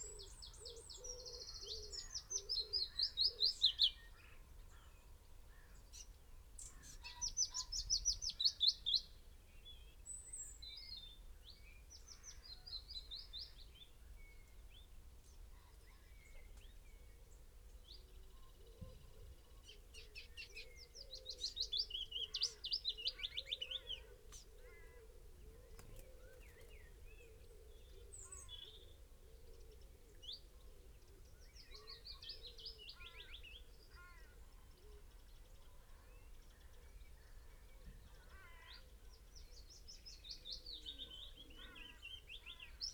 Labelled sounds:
Willow Warbler (Phylloscopus trochilus)